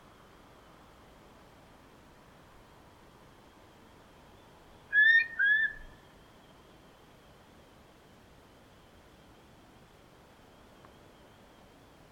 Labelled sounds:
Eurasian Curlew (Numenius arquata)
- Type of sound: nocturnal flight call
- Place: Wimborne Dorset, United Kingdom
- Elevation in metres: 20
- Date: 2021-08-09 01:00
- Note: Little unsure of this call think it might be an Eurasian Oystercatcher, could anyone confirm this or point me in the right direction of species to look up. Some noise reduction used as in the back ground a car alarm is going off. Edit after getting some help and listening to Eurasian Curlew calls I now know this is a Eurasian Curlew